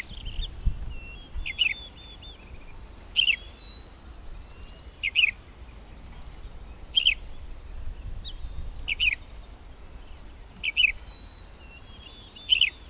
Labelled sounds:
Eastern Clapper Lark (Mirafra fasciolata)
- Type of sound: call